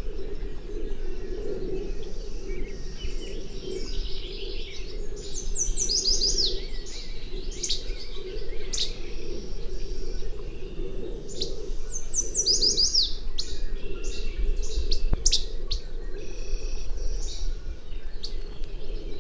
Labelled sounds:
American Yellow Warbler (Setophaga aestiva)
- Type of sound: song